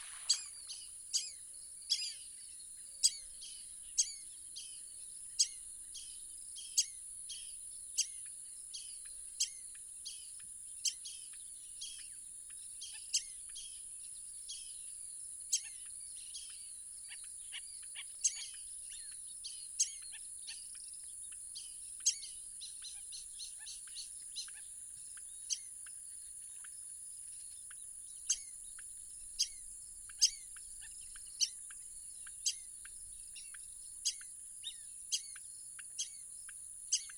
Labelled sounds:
Black-bellied Whistling Duck (Dendrocygna autumnalis)
- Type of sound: alarm call
- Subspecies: fulgens
- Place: Privanzas Los Mochis Ahome, Sinaloa, Mexico
- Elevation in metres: 10
- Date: 2019-08-03 08:00
- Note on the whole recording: wildtronics mono amplified TAscam DR05 chicks around and adult alarming